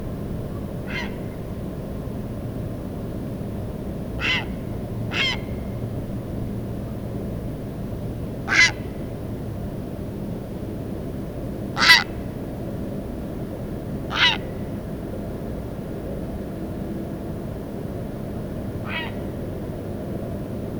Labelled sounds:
Grey Heron (Ardea cinerea)
- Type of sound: nocturnal flight call
- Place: Marki, Wołomin County, Masovian Voivodeship, Poland
- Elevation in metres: 80
- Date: 2020-04-08 01:30